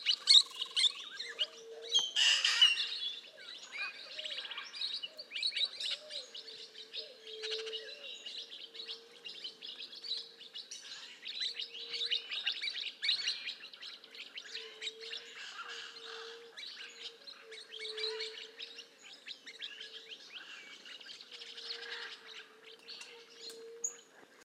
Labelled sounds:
Mexican Parrotlet (Forpus cyanopygius)
- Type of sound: call